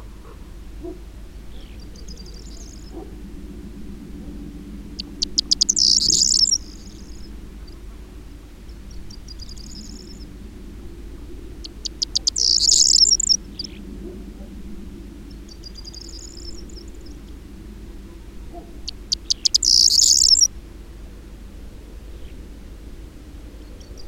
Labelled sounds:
Corn Bunting (Emberiza calandra)